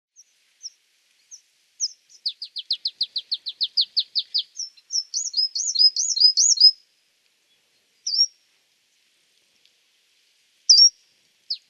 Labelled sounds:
Malachite Sunbird (Nectarinia famosa)
- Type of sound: song
- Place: Bontebok National Park, Swellendam, Western Cape, South Africa
- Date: 2017-09-29 10:00